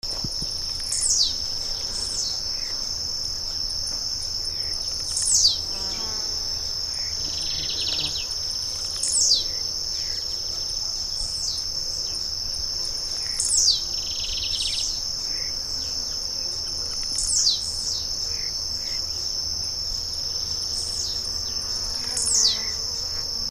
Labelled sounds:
Blue-black Grassquit (Volatinia jacarina)
- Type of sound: song
- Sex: male
- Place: Piracicaba, São Paulo, Brazil
- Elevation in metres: 460
- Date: 2013-02-25 08:30